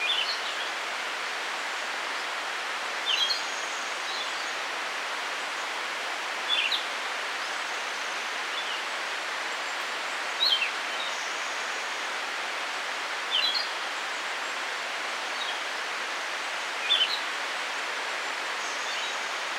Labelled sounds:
Andean Solitaire (Myadestes ralloides)
- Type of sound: song